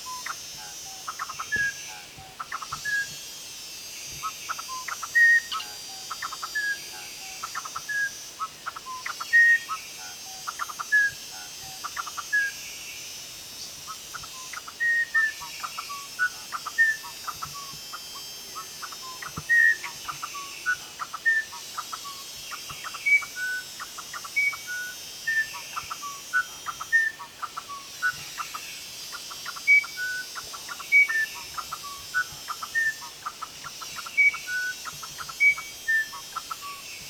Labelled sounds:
Song Wren (Cyphorhinus phaeocephalus)
- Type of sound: song